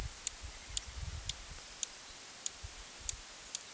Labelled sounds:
Dark-eyed Junco (Junco hyemalis)
- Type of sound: call
- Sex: male
- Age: adult
- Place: Upper Atigun River shrub patch, United States
- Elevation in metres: 1000
- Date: 2023-05-11 08:00